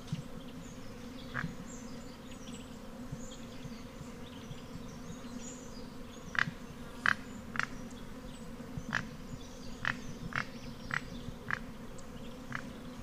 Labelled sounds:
Horned Guan (Oreophasis derbianus)
- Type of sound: call